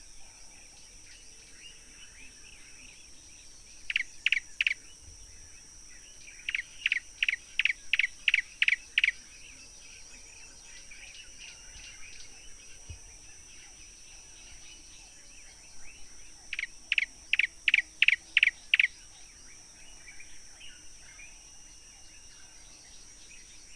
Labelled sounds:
Yellow-breasted Apalis (Apalis flavida)
- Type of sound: song